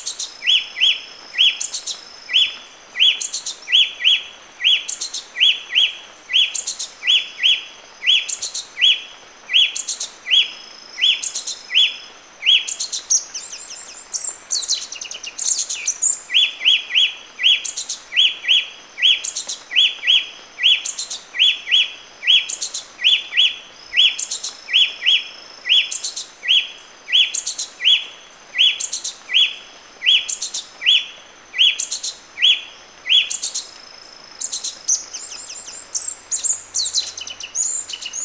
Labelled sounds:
Ochre-breasted Tanager (Chlorothraupis stolzmanni)